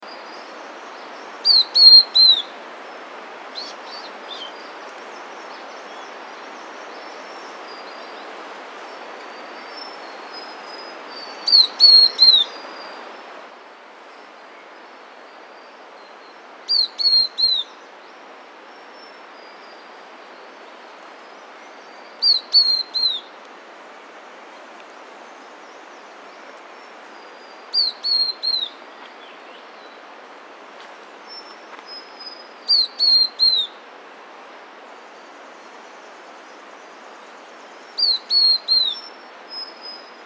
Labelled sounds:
Grey-hooded Fulvetta (Fulvetta cinereiceps)
- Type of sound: song
- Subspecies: cinereiceps
- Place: Longcanggou, Yingjing, Sichuan, China
- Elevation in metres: 2250
- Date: 2013-05-25 15:52
- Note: Singing in dense scrub and short bamboo, seen very briefly